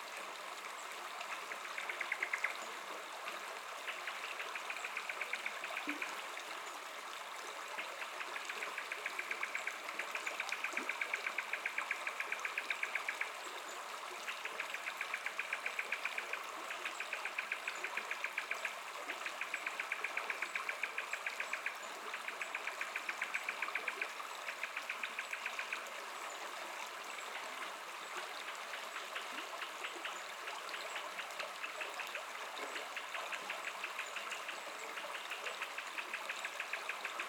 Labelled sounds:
Lewin's Honeyeater (Meliphaga lewinii)
- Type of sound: call